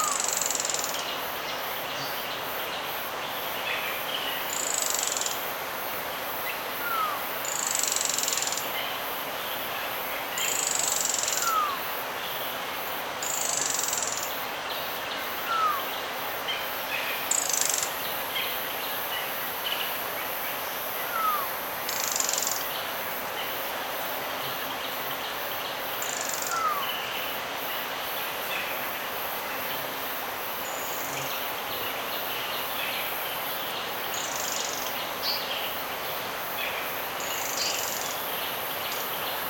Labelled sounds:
Swynnerton's Robin (Swynnertonia swynnertoni)